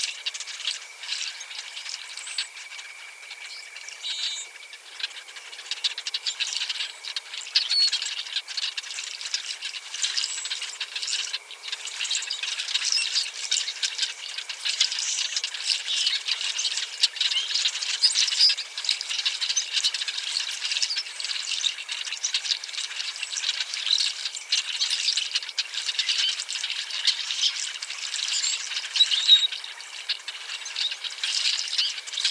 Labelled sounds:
Brewer's Blackbird (Euphagus cyanocephalus)